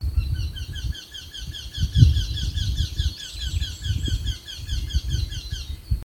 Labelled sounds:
Eurasian Wryneck (Jynx torquilla)
- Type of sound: song
- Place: Petrijevci, Općina Petrijevci, Osječko-baranjska županija, Croatia
- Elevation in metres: 90
- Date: 2021-05-30 08:30